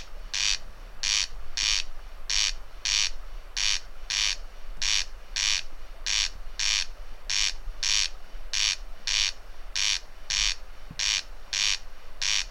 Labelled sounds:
Corn Crake (Crex crex)
- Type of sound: song